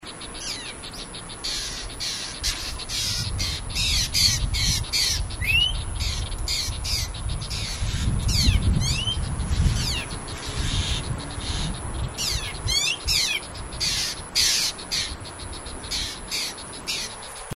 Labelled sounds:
Black Drongo (Dicrurus macrocercus)
- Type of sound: alarm call
- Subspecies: harterti
- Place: Beitou District, Taipei City, Taiwan
- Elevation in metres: 0
- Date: 2012-06-23 09:06
- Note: calls given by fury black drongos mobbing a cat, the mobbing group also includes light-vented bulbuls and javan mynas